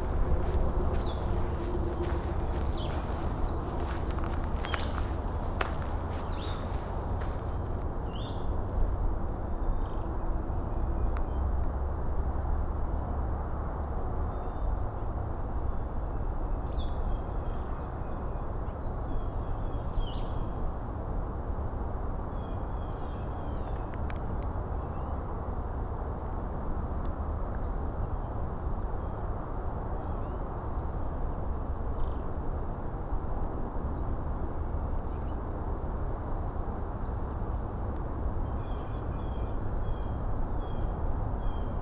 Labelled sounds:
Blue-headed Vireo (Vireo solitarius)